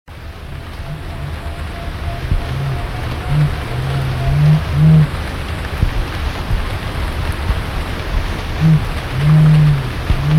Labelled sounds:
Helmeted Curassow (Pauxi pauxi)
- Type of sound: song
- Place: Rancho Grande area, Aragua, Venezuela
- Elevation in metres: 1200
- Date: 1995-03-26 07:30
- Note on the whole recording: ID certainty 100%. (Archiv. tape 16 side B track 7 seq. A)